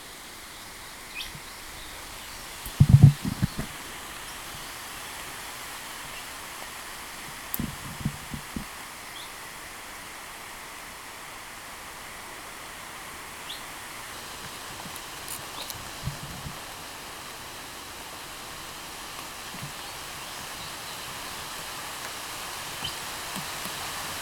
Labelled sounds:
Melanesian Whistler (Pachycephala chlorura)
- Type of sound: call
- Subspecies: chlorura
- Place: Forest between Cook's Bay and Port Narvin, Vanuatu
- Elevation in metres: 180
- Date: 2020-12-14 11:39